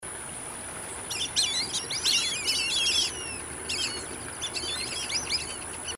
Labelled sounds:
Black-bellied Whistling Duck (Dendrocygna autumnalis)
- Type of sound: call
- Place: Piscicola NY, Colombia
- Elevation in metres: 900
- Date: 2021-02-12 13:00